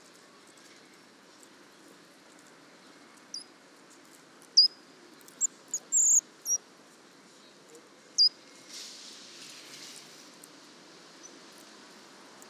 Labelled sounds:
Short-toed Treecreeper (Certhia brachydactyla)